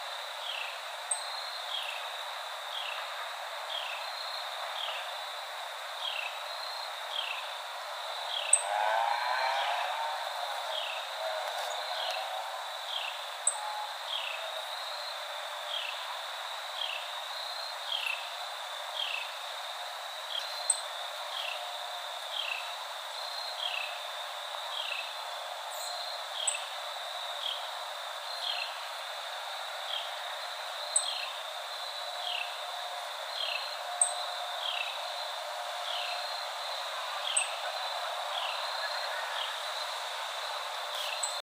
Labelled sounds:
Cape May Warbler (Setophaga tigrina)
- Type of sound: call
- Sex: male
- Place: Dover, Kent County, Delaware, United States
- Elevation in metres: 10
- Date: 2016-10-15 18:30
- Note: Call notes of a foraging adult male. Had beautiful looks as it perched below eye level in a small tree. Filtered and amplified